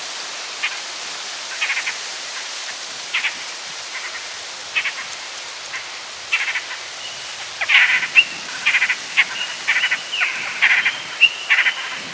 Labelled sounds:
Chopi Blackbird (Gnorimopsar chopi)